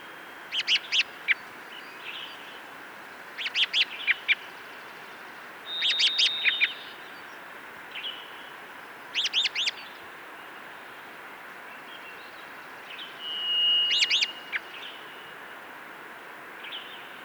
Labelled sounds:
American Robin (Turdus migratorius)
- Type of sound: call